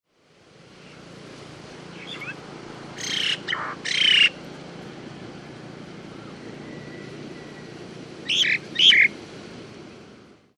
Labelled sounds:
Common Myna (Acridotheres tristis)
- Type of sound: call
- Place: Arutanga, Aitutaki, Cook Islands, New Zealand
- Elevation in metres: 0
- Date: 2012-07-24 14:02
- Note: Same birds as XC 110873. Two birds foraging around houses, frequently calling to each other. Recording Equipment: Telinga Pro7 stereo Dat Mic, Sound Devices 702